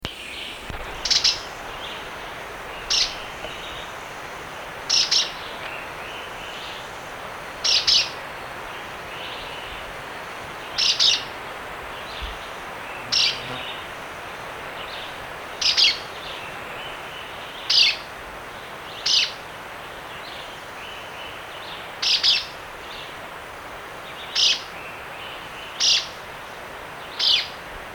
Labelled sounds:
Black-capped Foliage-gleaner (Philydor atricapillus)
- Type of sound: call
- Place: Brazil Santa Catarina; Salto do Pirai, near Joinville, Brazil
- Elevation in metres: 160
- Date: 1997-12-12